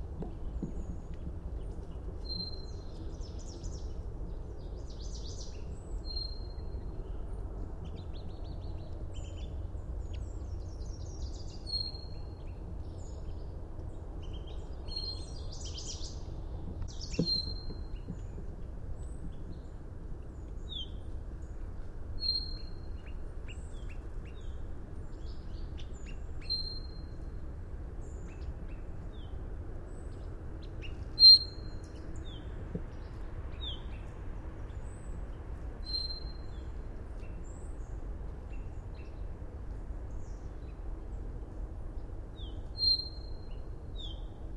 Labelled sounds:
Brown-backed Solitaire (Myadestes occidentalis)
- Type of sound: call